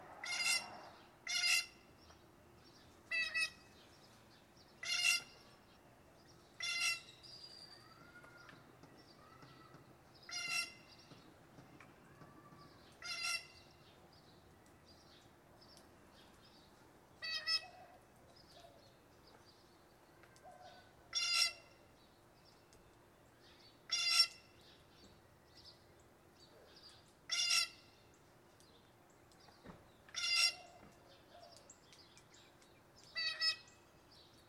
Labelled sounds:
Blue Jay (Cyanocitta cristata)
- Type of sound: call
- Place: San Antonio, Bexar, Texas, United States
- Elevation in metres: 280
- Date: 2013-02-09 10:03